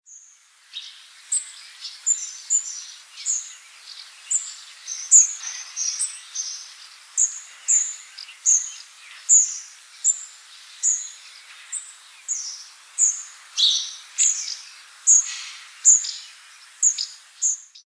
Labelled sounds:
Spotted Flycatcher (Muscicapa striata)
- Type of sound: song
- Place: Walheim, Baden-Württemberg, Germany
- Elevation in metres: 180
- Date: 2014-05-19